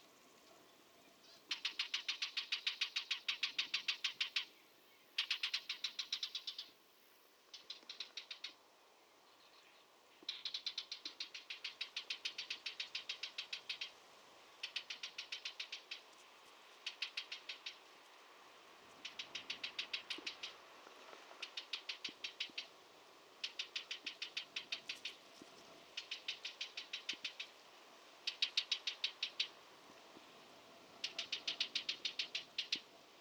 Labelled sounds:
Barred Warbler (Curruca nisoria)